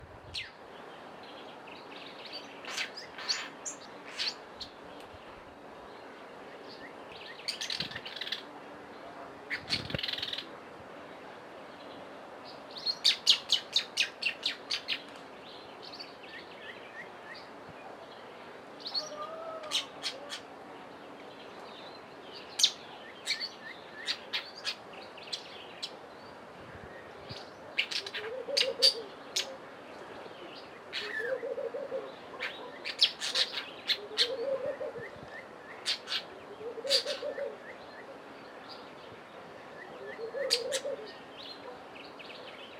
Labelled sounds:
Black-backed Puffback (Dryoscopus cubla)
- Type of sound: imitation, song, mimicry/imitation
- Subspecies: cubla
- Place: Makana Local Municipality (near Grahamstown), Western District, Eastern Cape, South Africa
- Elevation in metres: 600
- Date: 2020-03-27 07:30